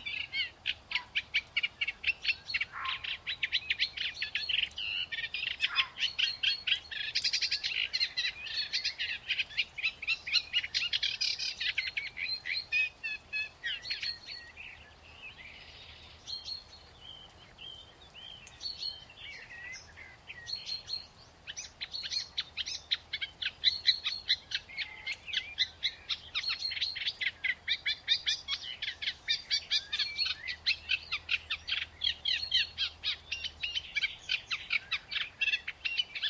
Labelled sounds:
Eurasian Reed Warbler (Acrocephalus scirpaceus)
- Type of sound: song